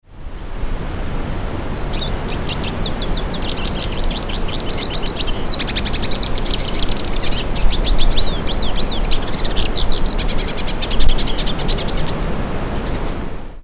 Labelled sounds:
Hooded Siskin (Spinus magellanicus)
- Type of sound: song
- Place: Santo Antonio do Pinhal-São Paulo State, Brazil
- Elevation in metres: 1
- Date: 2004-01-06